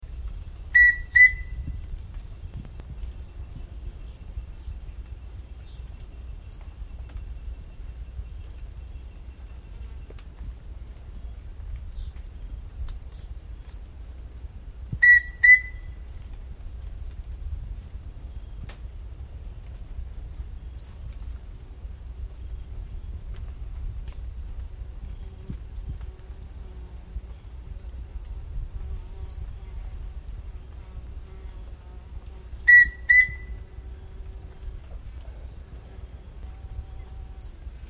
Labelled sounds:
Rufous-breasted Antthrush (Formicarius rufipectus)
- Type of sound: song
- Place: Bosque Protector Palo Seco, Panama
- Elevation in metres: 1050
- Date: 2007-08-09 9:00